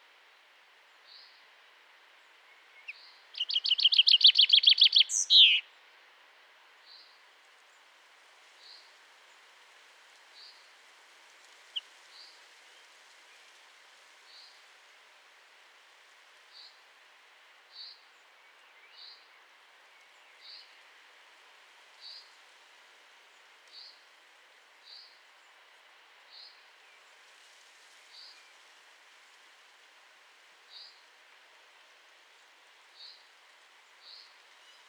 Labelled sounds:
Common Chaffinch (Fringilla coelebs)
- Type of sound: song